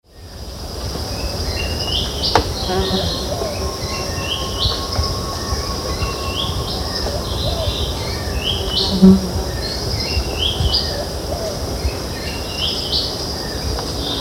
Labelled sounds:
Grey-throated Leaftosser (Sclerurus albigularis)
- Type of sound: song
- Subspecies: zamorae
- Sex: male
- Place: Morona-Santiago: e-slope Cord. de Cutucú: Uuntsuants, Ecuador
- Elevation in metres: 1000
- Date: 2002-01-26 07:10